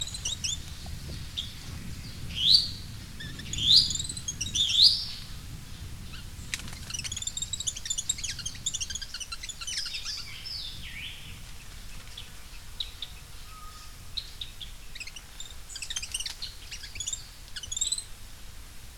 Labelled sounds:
Chestnut-crowned Becard (Pachyramphus castaneus)
- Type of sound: call
- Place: Intervales National Park, Sao Paulo, Brazil
- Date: 2004-08-06 10:45
- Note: ID certainty 100%. (Archiv. tape 332 side A track 22 seq. B)